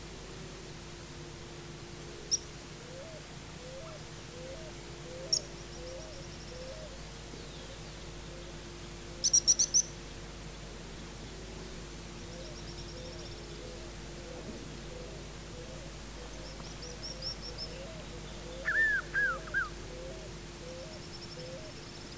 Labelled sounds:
Chaco Puffbird (Nystalus striatipectus)